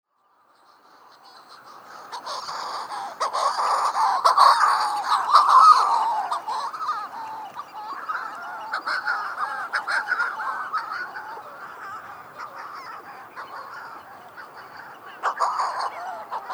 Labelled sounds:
Manx Shearwater (Puffinus puffinus)
- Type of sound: Night flight calling
- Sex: female, male
- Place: Skokholm Island, Pembrokeshire, Wales, United Kingdom
- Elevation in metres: 30
- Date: 2016-05-17 02:00
- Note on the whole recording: Many females (harsh low pitched) and fewer males (vibrato high pitched) are heard. The thousands of Shearwaters arrive from the sea in the black night flying around to locate the nest-holes. They cry out loud while orientating and locating among the thousands of burrows in the large colony (by both smell and hearing??). They tumble down in the soft grass and can probably recognize voices from the answering mate in the nest-hole and from recognizing neighbour individuals calling in the sound-landscape. The darkness protect the shearwaters during their clumsy landings near the nests from the Great Black-backed Gulls, hanging above like sharks. A breeding colony of 45.000 pairs. Recorded with pair of Røde NTG3 and Zoom H6